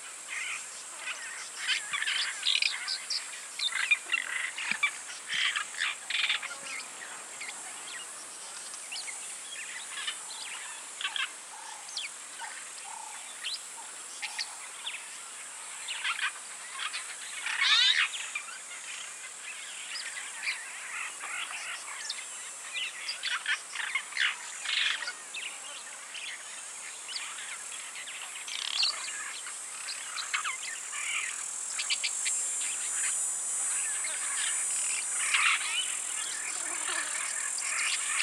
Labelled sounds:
Ashy Starling (Lamprotornis unicolor)
- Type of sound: song